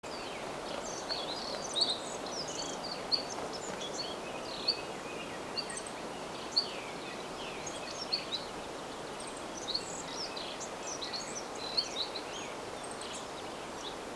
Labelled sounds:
Long-tailed Rosefinch (Carpodacus sibiricus)
- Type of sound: call
- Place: Mikhaylovskiy rayon, Primorskiy kray, Russian Federation
- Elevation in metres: 260
- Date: 2015-04-28 10:00